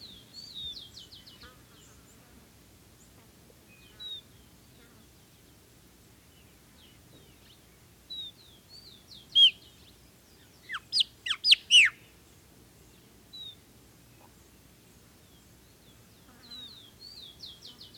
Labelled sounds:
Chopi Blackbird (Gnorimopsar chopi)
- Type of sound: song